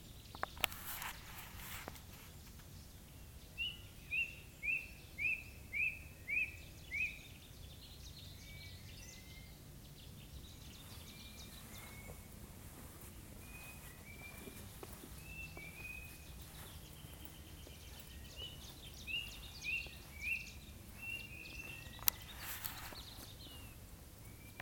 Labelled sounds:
Rusty-breasted Cuckoo (Cacomantis sepulcralis)
- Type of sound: song
- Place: Sto Thomas Baguio Luzon, Philippines
- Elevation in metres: 2200
- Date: 2018-03-26 06:00